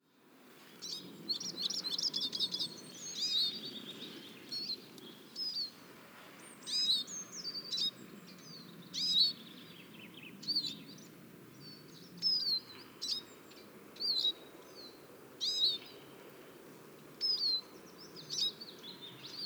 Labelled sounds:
Eurasian Siskin (Spinus spinus)
- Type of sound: call, song
- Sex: male
- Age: adult
- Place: Rotlia Stange, County of Hedmark, Norway
- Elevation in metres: 150
- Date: 2019-05-05 17:18